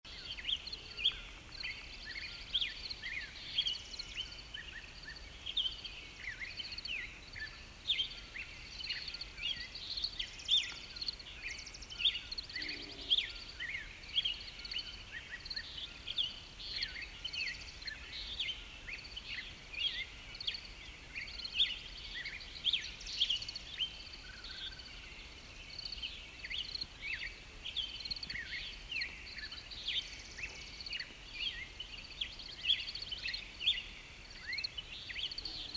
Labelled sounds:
Black-headed Grosbeak (Pheucticus melanocephalus)
- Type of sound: song
- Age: adult
- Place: Branson, Las Animas County, Colorado, United States
- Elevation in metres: 1800
- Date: 2019-06-03 04:50
- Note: Recorded on approach to survey site, in P-J on private ranch. In area with Hepatic Tanagers nearby. Clear and calm conditions